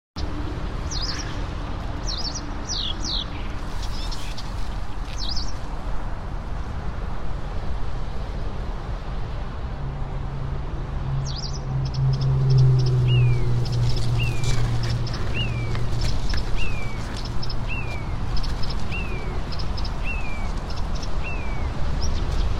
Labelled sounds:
Blyth's Reed Warbler (Acrocephalus dumetorum)
- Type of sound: song
- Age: adult
- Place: Waddinxveen, Waddinxveen, Zuid-Holland, Netherlands
- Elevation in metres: 0
- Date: 2021-06-16 05:15